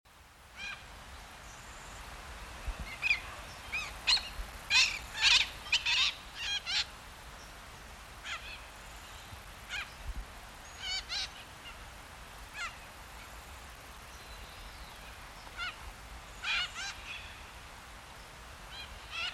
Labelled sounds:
Golden-plumed Parakeet (Leptosittaca branickii)
- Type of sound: call
- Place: Área La Ceja/Toche, Colombia
- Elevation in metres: 2800
- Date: 1998-06-18